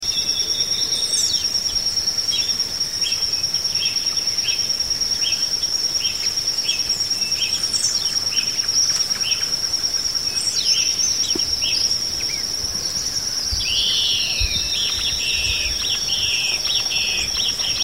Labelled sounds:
Blue-black Grassquit (Volatinia jacarina)
- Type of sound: song
- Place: Paragominas, PA, Brazil, Bacia 100
- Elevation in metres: 100
- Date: 2010-09-09 06:06